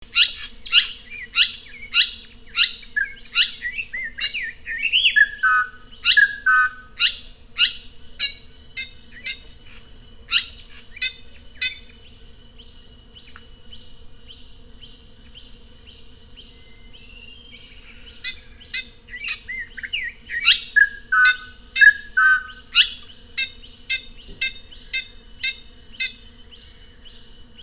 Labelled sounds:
Greater Racket-tailed Drongo (Dicrurus paradiseus)
- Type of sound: call
- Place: Bondla Wildlife Sanctuary, North Goa, Goa, India
- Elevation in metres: 320
- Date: 2010-05-01 07:05